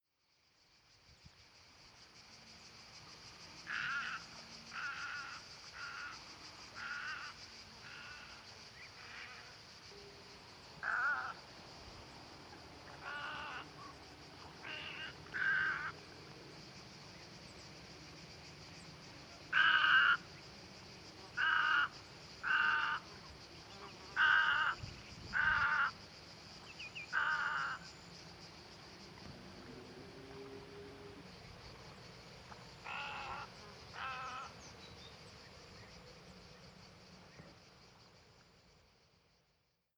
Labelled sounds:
Little Egret (Egretta garzetta)
- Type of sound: call, flight call
- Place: Achaia, Western Greece, Peloponnisos Dytiki Ellada ke Ionio, Greece
- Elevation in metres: 0
- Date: 2017-08-11 10:18